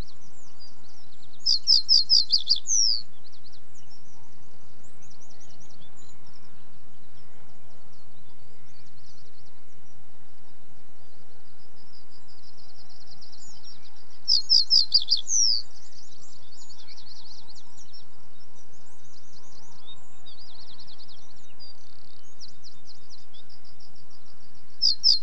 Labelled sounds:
Common Reed Bunting (Emberiza schoeniclus)
- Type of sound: song